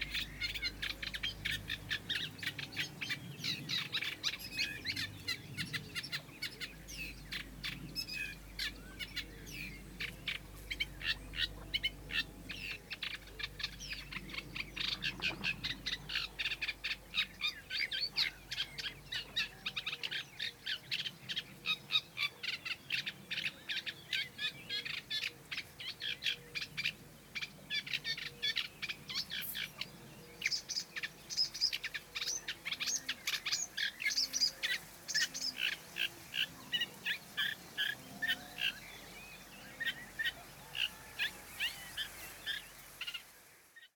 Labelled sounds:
Eurasian Reed Warbler (Acrocephalus scirpaceus)
- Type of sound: song